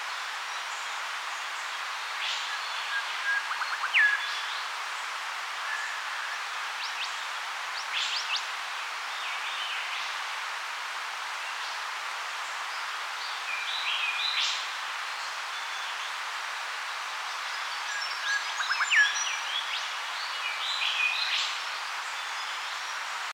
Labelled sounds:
Grey Shrikethrush (Colluricincla harmonica)
- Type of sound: song